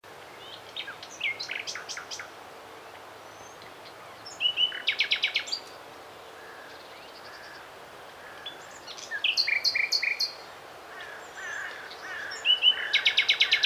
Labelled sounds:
Common Nightingale (Luscinia megarhynchos)
- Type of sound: song
- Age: adult
- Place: Rheinbogen Monheim, Germany
- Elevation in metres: 40
- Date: 2021-06-11 11:08
- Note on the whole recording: One of two birds singing in understorey of Riparian Forest